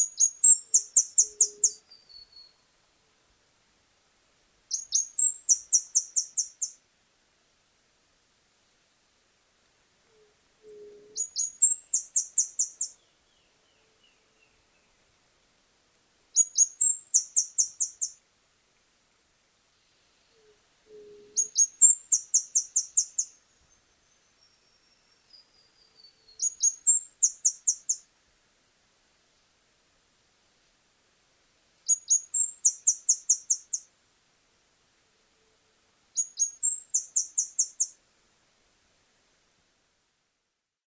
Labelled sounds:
Saffron-billed Sparrow (Arremon flavirostris)
- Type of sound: Song